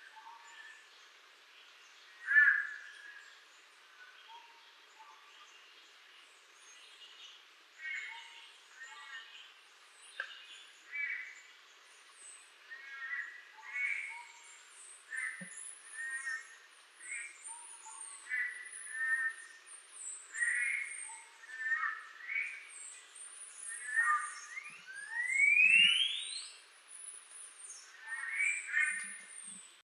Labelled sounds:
Blue-throated Motmot (Aspatha gularis)
- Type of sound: call